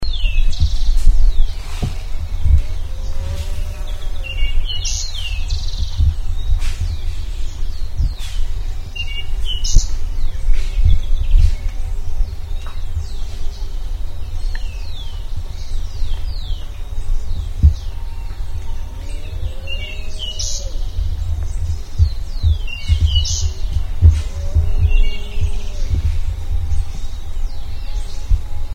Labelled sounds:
Black-and-white Seedeater (Sporophila luctuosa)
- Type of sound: song
- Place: San Bernardo (Cundinamarca), Colombia
- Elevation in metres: 2500
- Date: 2008-08-03 07:12